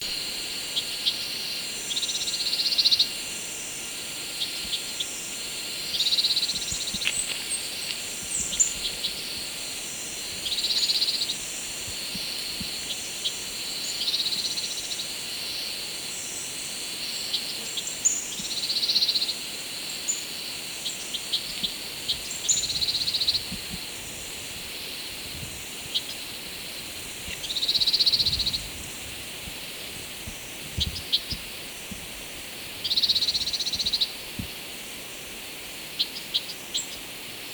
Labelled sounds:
Indonesian Serin (Chrysocorythus estherae)
- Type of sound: song
- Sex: male
- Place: Sulawesi, Lore Lindu, upper Anaso Trail, Poso, Indonesia
- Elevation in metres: 2200
- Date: 1997-08-09
- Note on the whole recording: Filtered out some wind noise